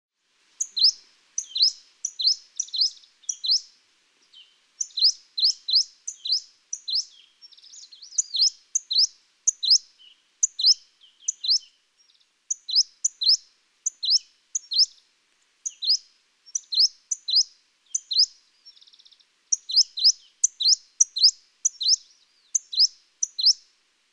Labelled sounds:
Western Crowned Warbler (Phylloscopus occipitalis)
- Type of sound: call
- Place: Chopta, Kedarnath NP, Uttarakhand, India
- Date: 2019-04-18 10:00